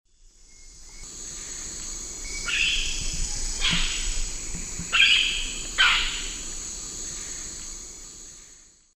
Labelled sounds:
Orange-cheeked Parrot (Pyrilia barrabandi)
- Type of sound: flight call
- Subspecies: barrabandi
- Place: Sucumbíos: 'La Selva Jungle Lodge', n bank Río Napo, Ecuador
- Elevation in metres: 220